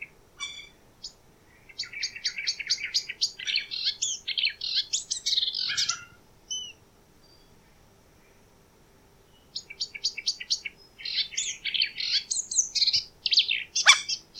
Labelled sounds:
Marsh Warbler (Acrocephalus palustris)
- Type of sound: song